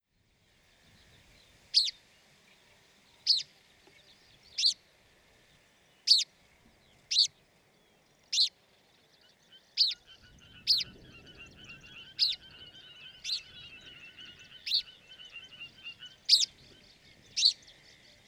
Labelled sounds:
Richard's Pipit (Anthus richardi)
- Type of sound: alarm call
- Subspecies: dauricus
- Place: Muraviovka Park, Russian Federation
- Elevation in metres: 120
- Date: 2016-06-20 19:22